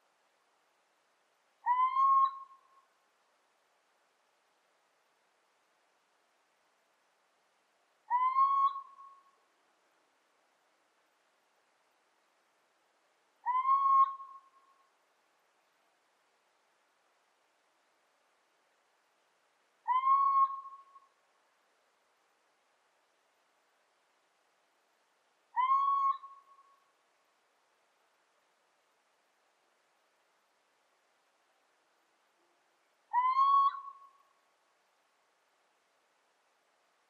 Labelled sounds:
Little Owl (Athene noctua)
- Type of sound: flight call